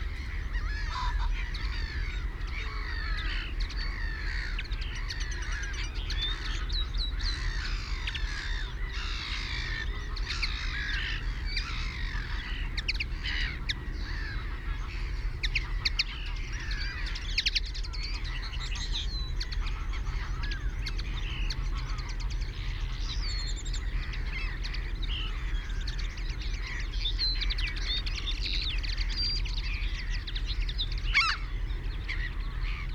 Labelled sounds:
Common Linnet (Linaria cannabina)